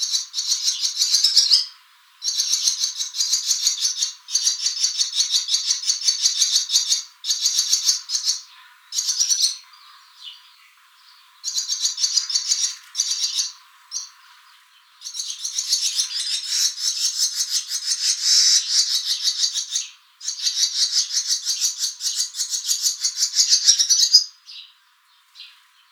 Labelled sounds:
Barn Swallow (Hirundo rustica)